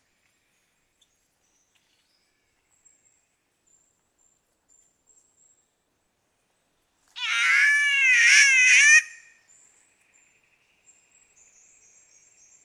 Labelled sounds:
Green Catbird (Ailuroedus crassirostris)
- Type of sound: song